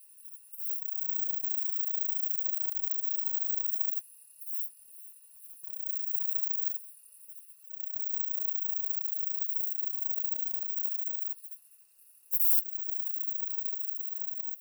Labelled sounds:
Antaxius pedestris
- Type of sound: calling song
- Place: Arrondissement de Nice (near La Brigue), Alpes-Maritimes, Provence-Alpes-Côte d'Azur, France
- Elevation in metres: 1500
- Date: 2023-08-21 23:00